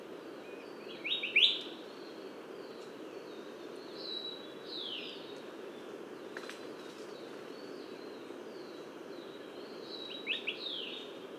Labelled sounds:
White-eared Sibia (Heterophasia auricularis)
- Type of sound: song
- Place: Nanheng, Taiwan
- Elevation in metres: 1500
- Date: 2020-06-16 08:30
- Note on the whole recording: Only part of the notes were sung by the individual